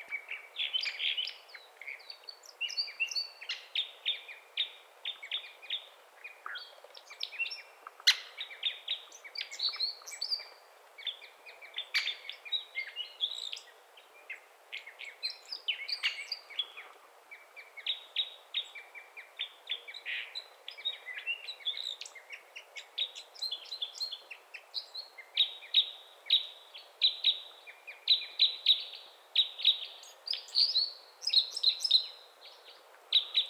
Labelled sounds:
Red Crossbill (Loxia curvirostra)